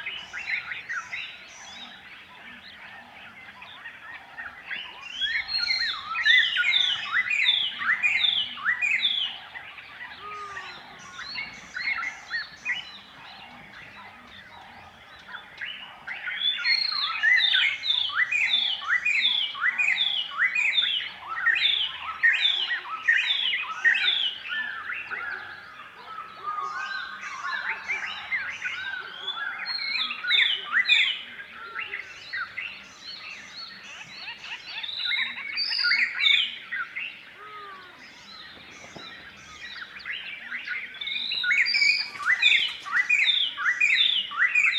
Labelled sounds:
White-browed Robin-Chat (Cossypha heuglini)
- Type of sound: song